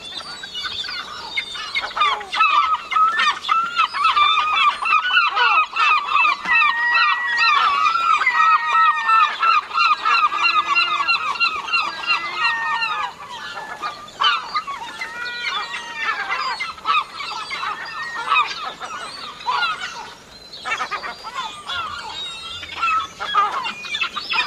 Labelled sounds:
European Herring Gull (Larus argentatus)
- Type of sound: call
- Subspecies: argenteus
- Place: Refuse Dump, St Mary's, Isles of Scilly, England, United Kingdom
- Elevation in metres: 10
- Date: 2013-02-23 12:32
- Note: Approximately 120 birds; about half were scavenging among refuse whilst the remainder circled overhead. Majority of group comprised of adults and first winters; lesser numbers of second winters and fewer third winters. Recording unedited